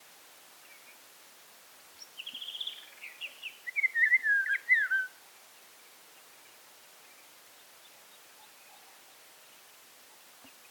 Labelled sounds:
Herero Chat (Namibornis herero)
- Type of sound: song
- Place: Erongo Region, Namibia
- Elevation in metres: 1100
- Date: 2023-10-11 10:00